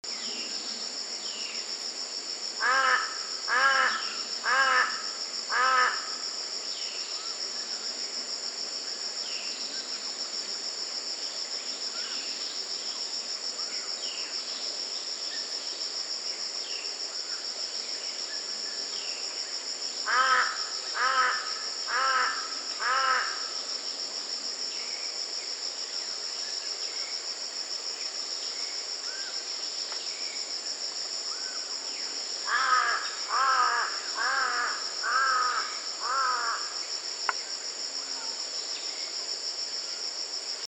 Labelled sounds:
Large-billed Crow (Corvus macrorhynchos)
- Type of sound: call
- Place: Tioman Island, south of Juara Village, Malaysia
- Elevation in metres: 30
- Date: 2013-09-28 07:19
- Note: [Southern Jungle Crows on Pulau Tioman seemed to have a slightly narrower and longer bill than mainland birds]